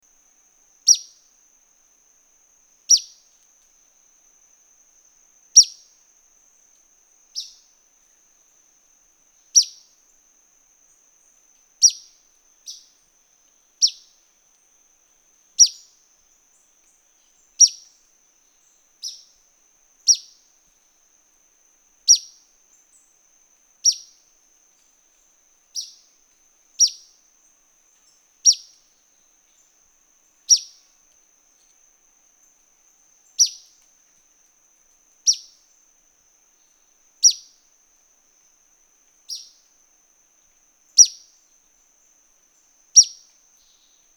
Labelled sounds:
Ornate Flycatcher (Myiotriccus ornatus)
- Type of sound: call
- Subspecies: phoenicurus
- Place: Tepui Trail, Cabañas Yankuam, Zamora-Chinchipe, Ecuador
- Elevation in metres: 1300
- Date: 2011-08-11 17:00